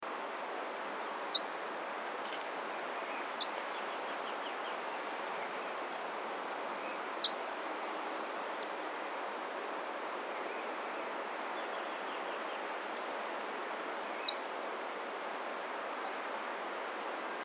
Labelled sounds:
Hume's Leaf Warbler (Phylloscopus humei)
- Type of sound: call
- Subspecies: mandellii
- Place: NW of Balangshan Pass, Sichuan, China
- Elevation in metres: 4000
- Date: 2013-05-30 11:00
- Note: Same bird as on XC161129